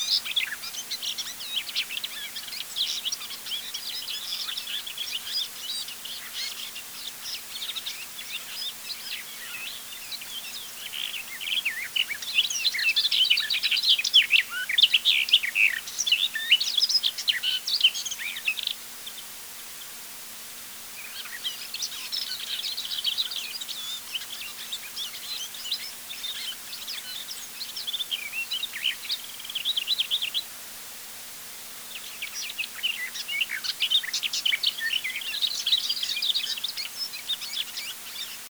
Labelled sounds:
Garden Warbler (Sylvia borin)
- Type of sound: song